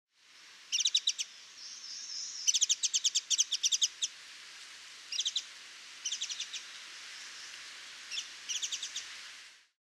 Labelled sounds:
Warbling White-eye (Zosterops japonicus)
- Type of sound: call
- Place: Tairo-Ike, Miyakejima, Japan
- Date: 2015-05-21 10:00